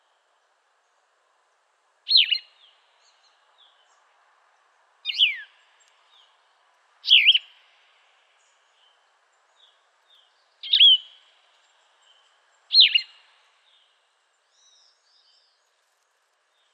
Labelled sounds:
Plumbeous Vireo (Vireo plumbeus)
- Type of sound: song